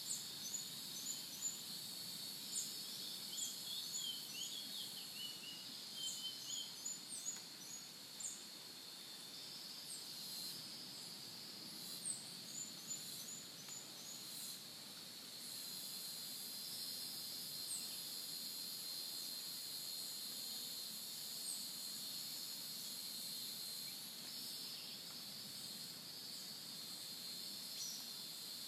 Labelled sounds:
Chestnut-bellied Seed Finch (Sporophila angolensis)
- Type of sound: song